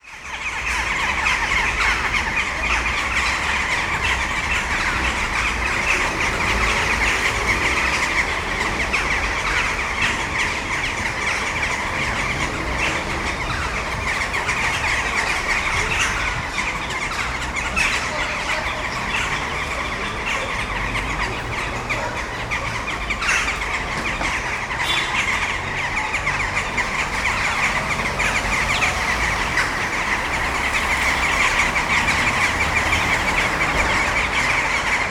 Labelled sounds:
Western Jackdaw (Coloeus monedula)
- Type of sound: call
- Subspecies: monedula
- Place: Aubagne, Bouches-du-Rhône, Provence-Alpes-Côte d'Azur, France
- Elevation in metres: 110
- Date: 2014-12-12 18:00
- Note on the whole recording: Birds preparing to spend the night in a small city park. Audacity High pass filter (1000 Hz, 6dB)